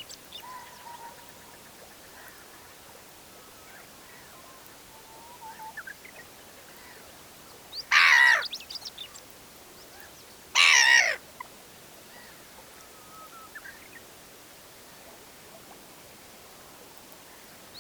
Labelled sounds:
Chestnut-eared Bunting (Emberiza fucata)
- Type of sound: song